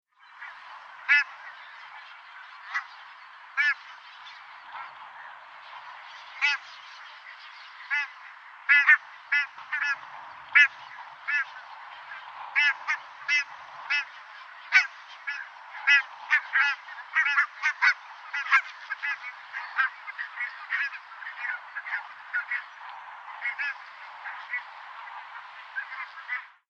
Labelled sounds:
Barnacle Goose (Branta leucopsis)
- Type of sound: call
- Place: Lauwersmeer, Groningen, Netherlands
- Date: 2007-03-31 16:20